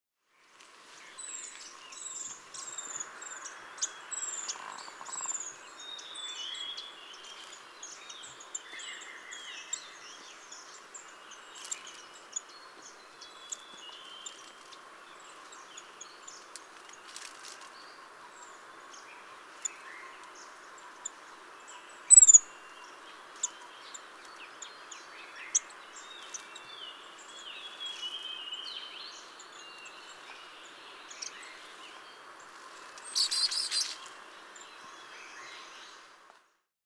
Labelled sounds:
Black-faced Warbler (Abroscopus schisticeps)
- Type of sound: call
- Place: Eagle Nest, Lama camp area, Arrunachal Pradesh, India
- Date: 2018-03-30 08:00